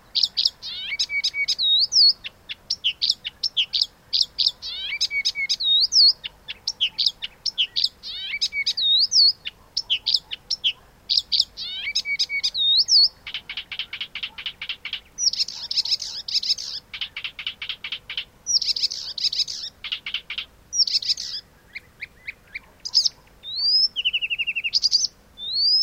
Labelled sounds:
Blyth's Reed Warbler (Acrocephalus dumetorum)
- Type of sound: song